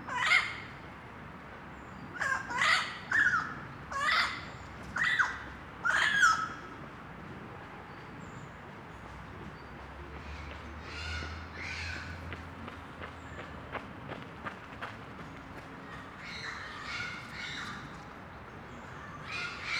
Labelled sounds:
Yellow-headed Amazon (Amazona oratrix)
- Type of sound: call